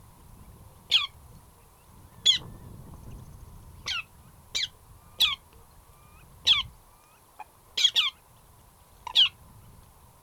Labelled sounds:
Virginia Rail (Rallus limicola)